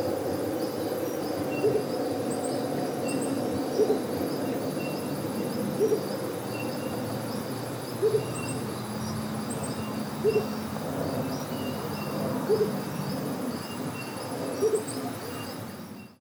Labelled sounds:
Amazonian Motmot (Momotus momota)
- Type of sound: song